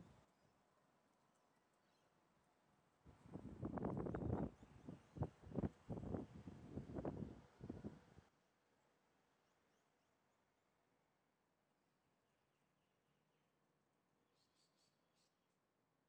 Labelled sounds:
Common Myna (Acridotheres tristis)
- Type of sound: song